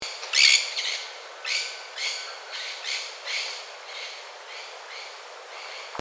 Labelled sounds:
Fiery-shouldered Parakeet (Pyrrhura egregia)
- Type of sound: call
- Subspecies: egregia
- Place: La Escalera, Sierra de Lema, Bolívar, Venezuela
- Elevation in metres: 1330
- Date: 2008-07-09 11:45